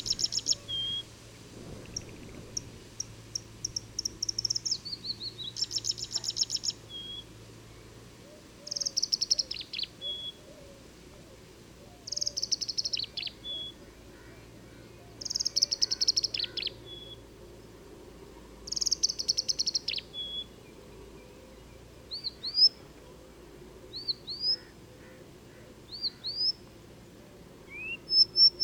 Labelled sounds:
Singing Bush Lark (Mirafra cantillans)